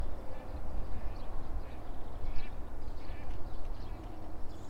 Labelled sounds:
Mallard (Anas platyrhynchos)
- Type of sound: call
- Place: Tarragonès (near Cambrils), Tarragona, Catalunya, Spain
- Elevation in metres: 30
- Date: 2020-05-18 09:00